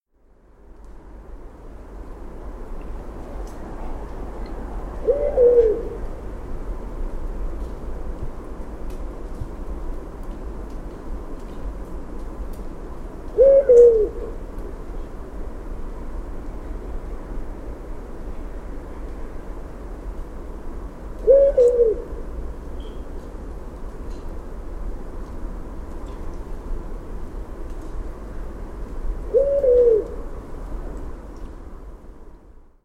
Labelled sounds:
Eurasian Eagle-Owl (Bubo bubo)
- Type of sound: song
- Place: Jönköping, Jönköpings län, Sweden
- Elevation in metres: 220
- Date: 2015-02-08 17:30